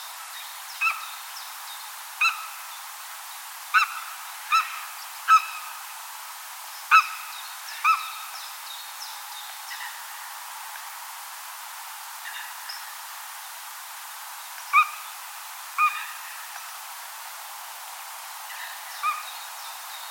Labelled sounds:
Eurasian Coot (Fulica atra)
- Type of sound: call
- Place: Viellenave-d'Arthez, Pyrénées-Atlantiques, Aquitaine, France
- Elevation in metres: 150
- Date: 2015-04-07 10:30
- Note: Near a small lake. Unusual call. Identification with help of Bram Piot and Cedcric Mroczko